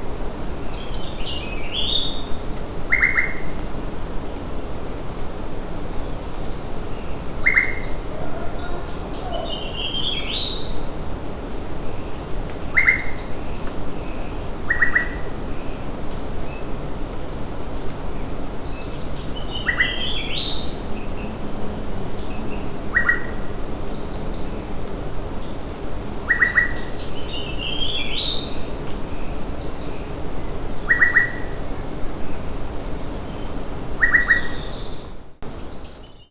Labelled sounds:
Schwartz's Antthrush (Chamaeza turdina)
- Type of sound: call